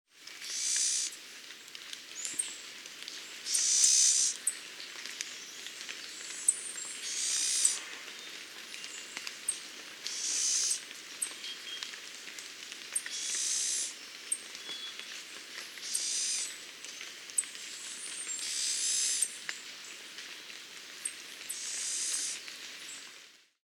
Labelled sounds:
Flame-throated Warbler (Oreothlypis gutturalis)
- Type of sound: call
- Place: Sendero los Quetzales (Cerro Punta side), Panama
- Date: 2015-03-03 08:00